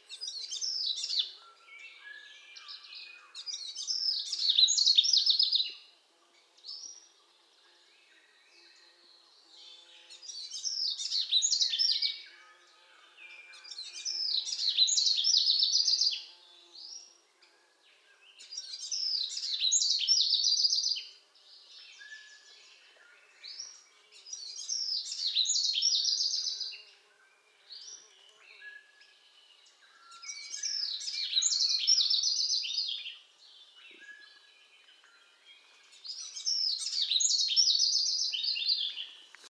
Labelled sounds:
House Wren (Troglodytes aedon)
- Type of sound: song